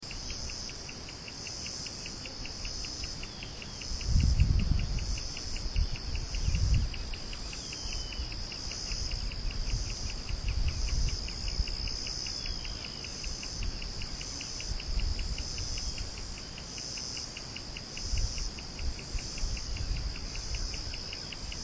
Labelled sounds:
Marsh Tapaculo (Scytalopus iraiensis)
- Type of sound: song
- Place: Banhado do Maçarico, Rio Grande, Rio Grande do Sul, Brazil
- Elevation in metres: 10
- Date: 2013-01-11 20:00